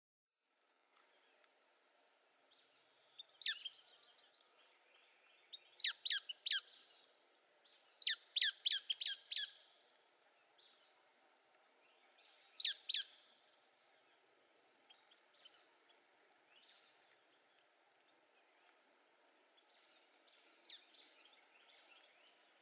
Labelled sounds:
Brown-headed Nuthatch (Sitta pusilla)
- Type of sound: call
- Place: Three Lakes WMA, Kenansville, Osceola, Florida, United States
- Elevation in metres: 20
- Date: 2013-06-08 08:39
- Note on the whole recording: bird seen, no playback